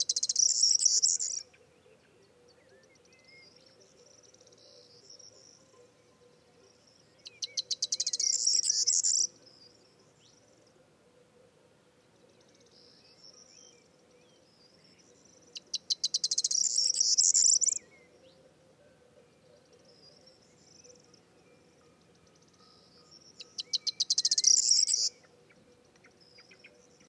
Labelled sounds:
Corn Bunting (Emberiza calandra)
- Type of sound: song